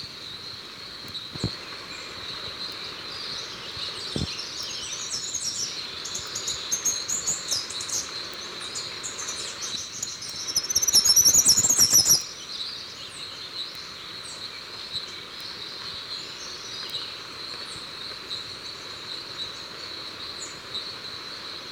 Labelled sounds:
Three-banded Warbler (Basileuterus trifasciatus)
- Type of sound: duet
- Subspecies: nitidior
- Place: Loja: Celica mts: E Alamor: Tierra Colorada, Ecuador
- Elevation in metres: 1650
- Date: 1991-02-10 06:30